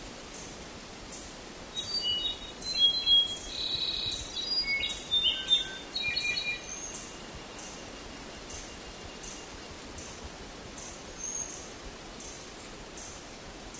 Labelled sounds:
Slate-colored Solitaire (Myadestes unicolor)
- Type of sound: song
- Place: Reserva El Jaguar, Jinotega, Nicaragua
- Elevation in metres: 1300
- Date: 2014-02-19 16:30